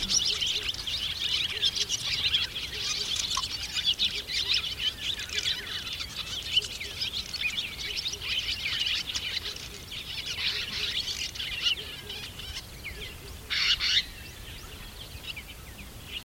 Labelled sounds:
Barn Swallow (Hirundo rustica)
- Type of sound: song
- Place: Adelaide, Amatole, Eastern Cape, South Africa
- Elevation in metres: 500
- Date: 2015-01-31 12:00
- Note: A flock of these swallows singing from a fence in a semi-Karoo habitat in mid summer